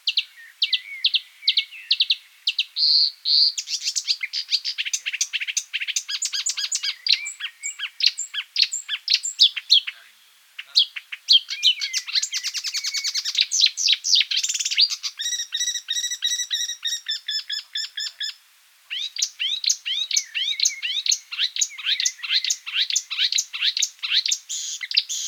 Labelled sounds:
Marsh Warbler (Acrocephalus palustris)
- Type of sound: song